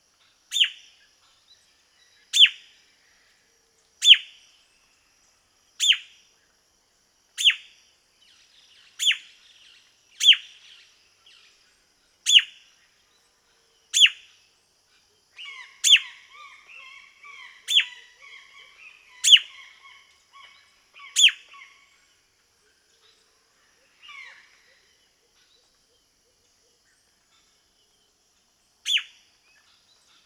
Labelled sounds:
Sumichrast's Wren (Hylorchilus sumichrasti)
- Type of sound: call